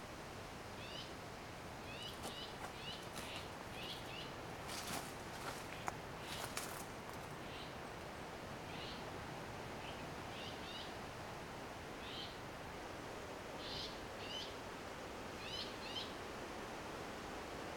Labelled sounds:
Vanikoro White-eye (Zosterops gibbsi)
- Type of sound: call